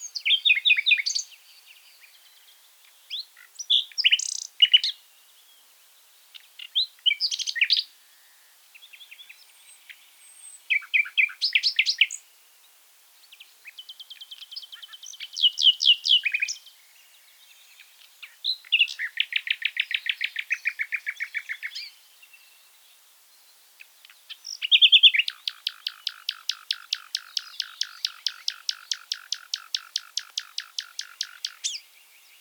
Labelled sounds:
Common Nightingale (Luscinia megarhynchos)
- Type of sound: song